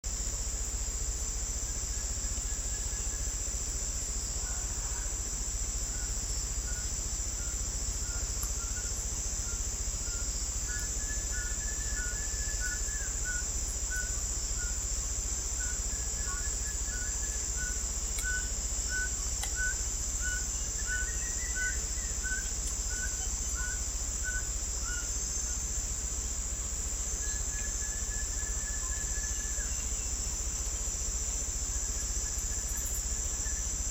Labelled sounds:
Black Bushbird (Neoctantes niger)
- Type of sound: song
- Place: Centro de Investigación y Conservación de Río Los Amigos (CICRA), Peru
- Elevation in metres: 260
- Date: 2018-07-07 08:00